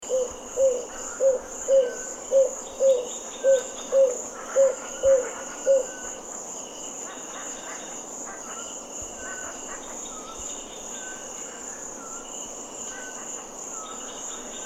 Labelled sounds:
Narina Trogon (Apaloderma narina)
- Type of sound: song
- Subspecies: narina
- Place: Mokwazi Forest, nr Chibaka, Nkhata Bay, Northern Region, Malawi
- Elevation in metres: 600
- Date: 2015-12-03 08:50
- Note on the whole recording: Missing a note or two from the first song phrase